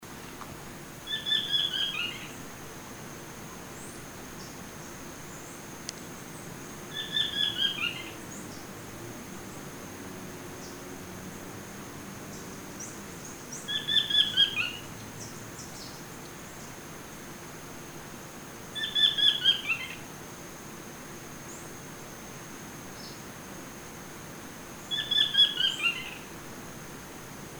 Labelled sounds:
Buff-throated Foliage-gleaner (Automolus ochrolaemus)
- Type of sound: song
- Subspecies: turdinus
- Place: Zamora-Chinchipe: above 'Cabañas Yankuam' 2 km S Las Orchideas, Nangaritza Valley, Ecuador
- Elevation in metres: 1165
- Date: 2010-08-07 16:00